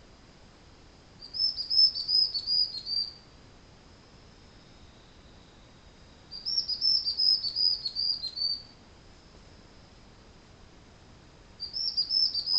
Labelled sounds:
White-bibbed Antbird (Myrmoderus loricatus)
- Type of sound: song